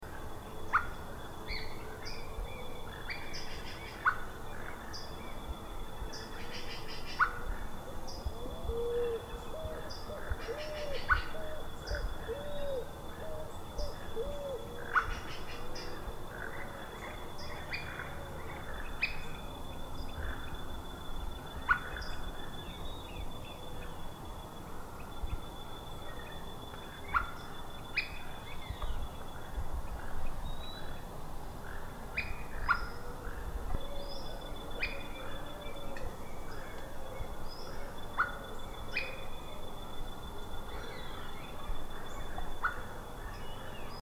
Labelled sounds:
Creamy-bellied Thrush (Turdus amaurochalinus)
- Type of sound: call
- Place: Três Lagoas, Três Lagoas, Mato Grosso do Sul, Brazil
- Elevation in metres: 320
- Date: 2012-06-30 06:30
- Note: FNJV 29383 - Casa da Floresta